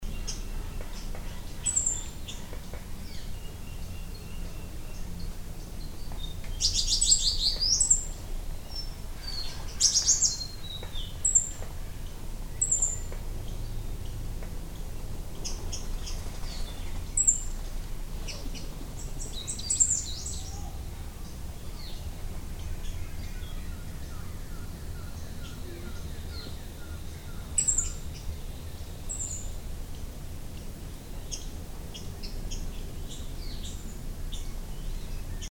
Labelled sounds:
Blue-faced Parrotfinch (Erythrura trichroa)
- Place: Kumul Lodge, Enga province, Papua New Guinea
- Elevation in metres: 2800
- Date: 2019-07-27 07:30
- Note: Recorded with Wildlife Acoustics SM4 positioned about 1m above ground on edge of forest. As the bird (or birds) not seen, possibility that the recording is of Papuan Parrotfinch not entirely excluded. Compared to other similar calls of the PNG race of Blue-faced Parrotfinch on Xeno Canto, the calls seem lower pitched. However on probability the recording is of Blue-faced , and the marginally lower pitched call explained by variation within the species